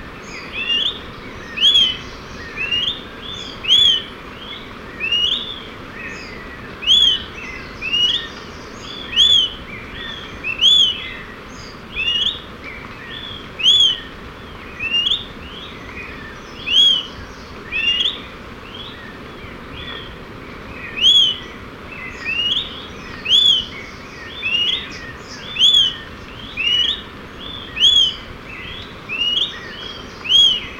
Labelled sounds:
Smoke-colored Pewee (Contopus fumigatus)
- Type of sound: dawn song